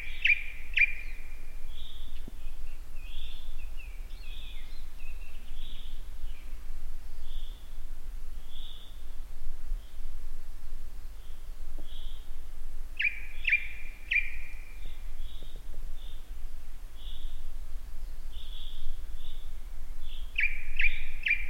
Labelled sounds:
Ring Ouzel (Turdus torquatus)
- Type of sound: song